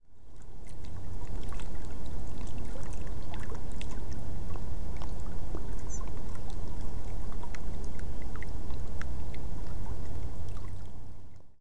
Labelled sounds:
European Robin (Erithacus rubecula)
- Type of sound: nocturnal flight call
- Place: Hällögern; Västerbotten, Sweden
- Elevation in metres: 0
- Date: 2023-09-05 23:30